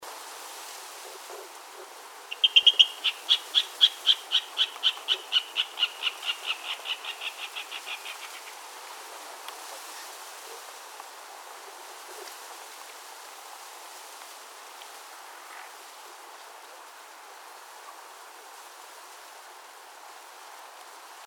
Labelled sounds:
Virginia Rail (Rallus limicola)
- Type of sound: 'kicker' call leading into 'chuff' series
- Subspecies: limicola
- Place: Cottonwood Canyon, Comanche Grasslands, Baca County, Colorado, United States
- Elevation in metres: 1375
- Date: 2011-04-16 14:25